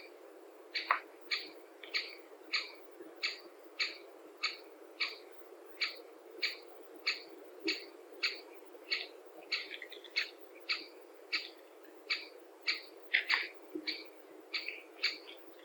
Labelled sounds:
Great Spotted Woodpecker (Dendrocopos major)
- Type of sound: alarm call